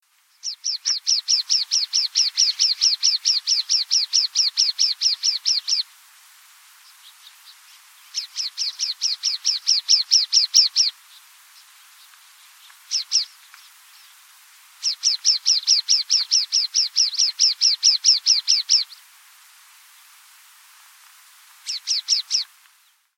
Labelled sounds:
Rufous-eared Warbler (Malcorus pectoralis)
- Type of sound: song
- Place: Mountain Zebra Park, Cradock, Eastern Cape, South Africa
- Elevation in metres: 1100
- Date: 2017-09-12 10:36
- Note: Calling from the top of a low Karoo shrub